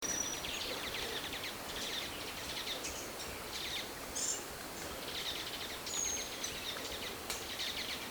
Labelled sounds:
Pygmy Cupwing (Pnoepyga pusilla)
- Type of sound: call
- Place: Putao, Kachin, Myanmar
- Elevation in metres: 950
- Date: 2014-12-08 08:30